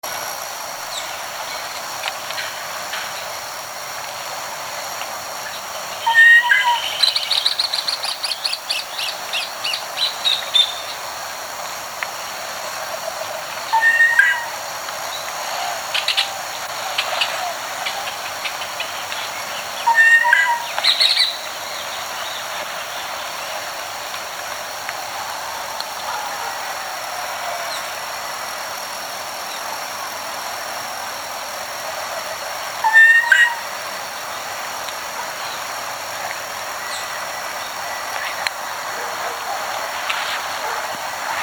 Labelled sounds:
Solitary Cacique (Cacicus solitarius)
- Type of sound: song
- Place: Reserva Ribera Norte, Acassusso, San Isidro, Buenos Aires, Argentina
- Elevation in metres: 10
- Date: 2008-04-05